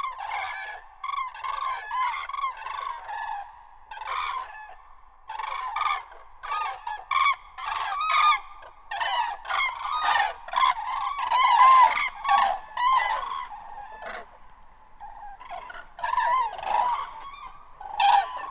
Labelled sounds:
Common Crane (Grus grus)